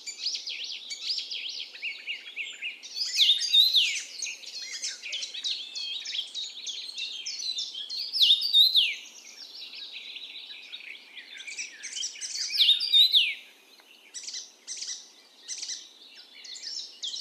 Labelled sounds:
Common Rosefinch (Carpodacus erythrinus)
- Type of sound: song